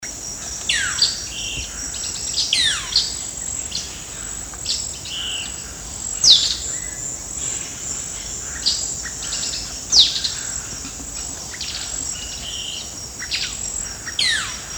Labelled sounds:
Fulvous Shrike-Tanager (Lanio fulvus)
- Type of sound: call
- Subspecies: peruvianus
- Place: PNN Amacaycau, Leticia, Amazonas, Colombia
- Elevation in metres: 110
- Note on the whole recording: The very first call on this track and subsequent similar notes were made by Lanio fulvus